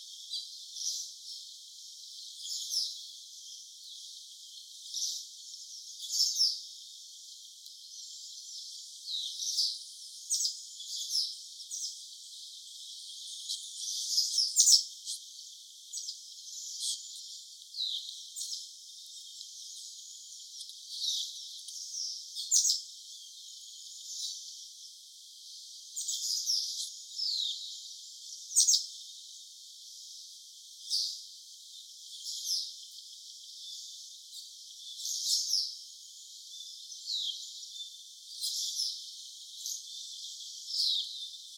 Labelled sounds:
Mascarene Martin (Phedina borbonica)
- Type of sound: flight call